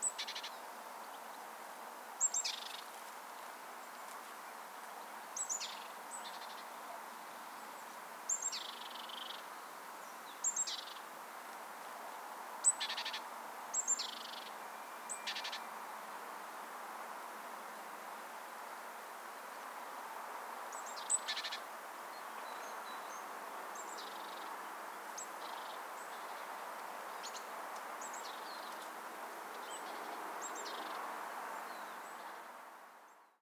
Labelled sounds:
Great Tit (Parus major)
- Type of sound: call